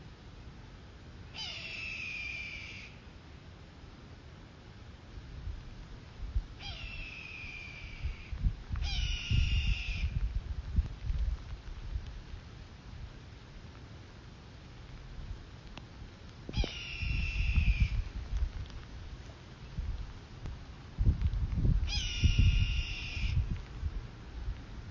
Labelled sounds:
Red-tailed Hawk (Buteo jamaicensis)
- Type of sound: call, scream
- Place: Beaver Creek Natural Area, Lincoln County, Oregon, United States
- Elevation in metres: 20
- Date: 2017-01-27 01:30
- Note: Recording shortened only slightly, due to lengthy time between first and remaining calls. Hawk was perched in a tree screaming. It was raining and slightly windy. Adult red-morph Red-tailed Hawk